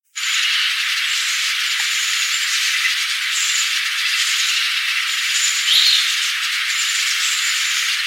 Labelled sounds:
American Bushtit (Psaltriparus minimus)
- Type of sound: call, song
- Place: Mount Ord, Maricopa County, Arizona, United States
- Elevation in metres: 1700
- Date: 2015-03-04 13:30
- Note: Amplification, low and high pass filters used in Audacity. Hermit Thrush clip also shortened as separate record: XC282848